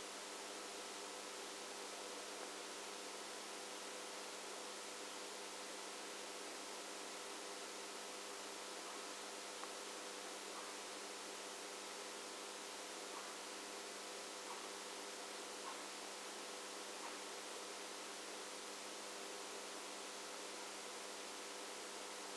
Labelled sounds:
Boreal Owl (Aegolius funereus)